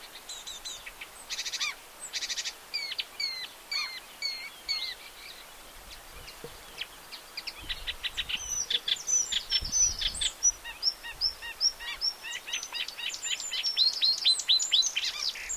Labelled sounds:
Marsh Warbler (Acrocephalus palustris)
- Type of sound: Song